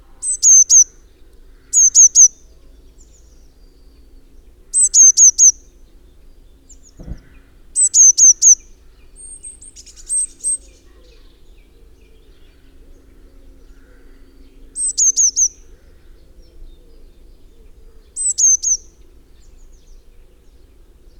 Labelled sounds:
Eurasian Blue Tit (Cyanistes caeruleus)
- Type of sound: call